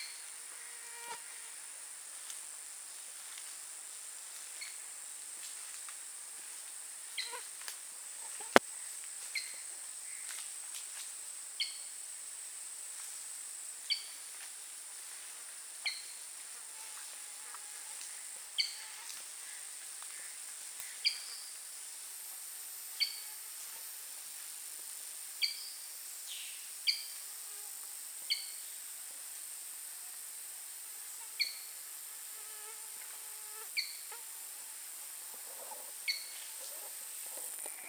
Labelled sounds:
White-bellied Tody-Tyrant (Hemitriccus griseipectus)
- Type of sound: call